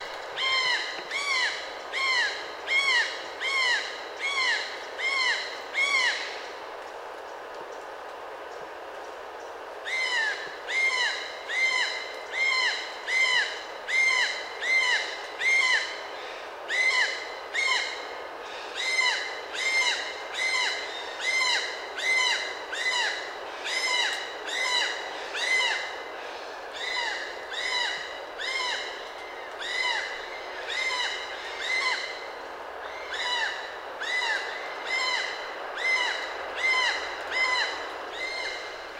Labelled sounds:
Brown Jay (Psilorhinus morio)
- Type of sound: call
- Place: Xalapa-Enríquez, Xalapa, Veracruz, Mexico
- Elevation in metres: 1400
- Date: 2021-01-16 07:00